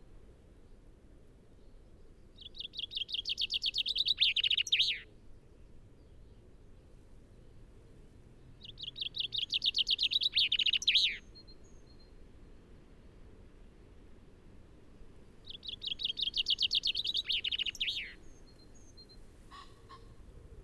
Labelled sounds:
Common Chaffinch (Fringilla coelebs)